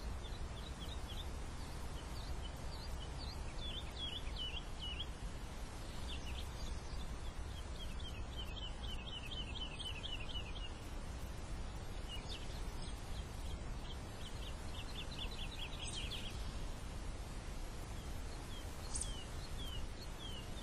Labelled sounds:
Woodlark (Lullula arborea)
- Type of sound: song